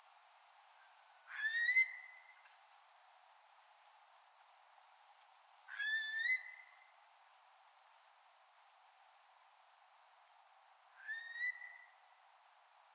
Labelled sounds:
Eurasian Curlew (Numenius arquata)
- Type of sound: flight call
- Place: Dahme-Spreewald (near Heidesee), Brandenburg, Germany
- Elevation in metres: 40
- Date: 2020-09-04 08:41